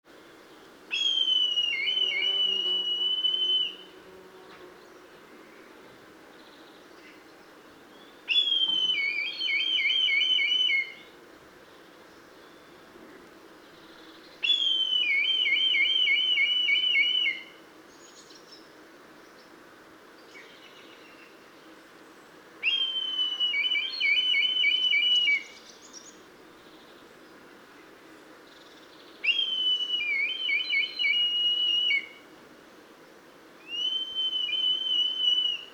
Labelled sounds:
Red Kite (Milvus milvus)
- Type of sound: begging call
- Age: juvenile
- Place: Västra Götaland, Sweden
- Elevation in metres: 160
- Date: 2013-07-26 10:25
- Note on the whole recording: Two juvenils on nest